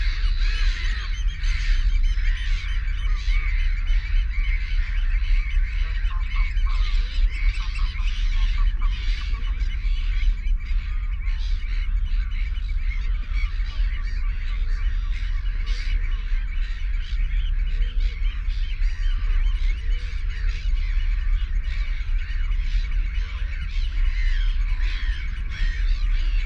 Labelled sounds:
Black-headed Gull (Chroicocephalus ridibundus)
- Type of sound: call
- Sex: female, male
- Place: Suffolk Coastal District, Suffolk, England, United Kingdom
- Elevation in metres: 0
- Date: 2004-04-15 07:01
- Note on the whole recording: Black-headed gull calls soundscape ... RSPB Havergate Island ... Belpers Lagoon ... Black-headed gull colony ... background noise particularly low level noise from passing ships ... time edited